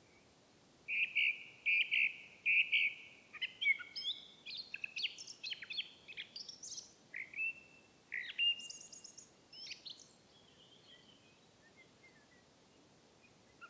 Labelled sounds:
Song Thrush (Turdus philomelos)
- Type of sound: song